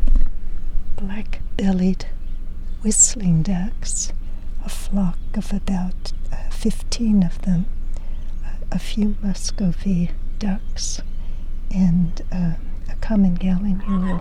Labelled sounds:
Black-bellied Whistling Duck (Dendrocygna autumnalis)
- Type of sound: call